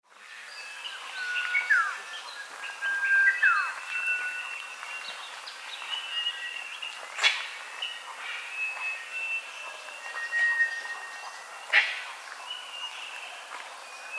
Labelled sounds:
Brown Illadopsis (Illadopsis fulvescens)
- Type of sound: song
- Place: Budongo Forest, Uganda
- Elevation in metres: 1100
- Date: 2015-03-14 07:28
- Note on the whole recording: Two individuals vocalizing from dense understorey. Habitat: secondary evergreen forest